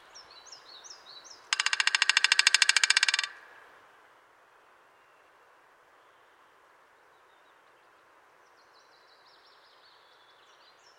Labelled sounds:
Eurasian Three-toed Woodpecker (Picoides tridactylus)
- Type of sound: Drumming
- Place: Straumsbukta SNI, Norway
- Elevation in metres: 25
- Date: 2012-06-01 07:00